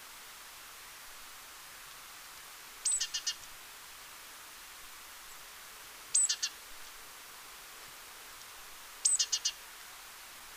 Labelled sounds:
Great Tit (Parus major)